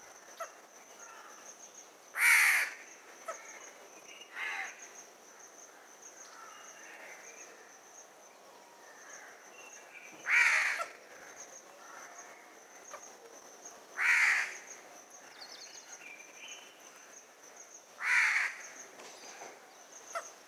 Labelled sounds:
House Crow (Corvus splendens)
- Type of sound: call